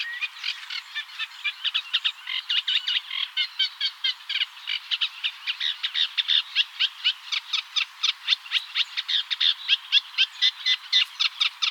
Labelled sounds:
Eurasian Reed Warbler (Acrocephalus scirpaceus)
- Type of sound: song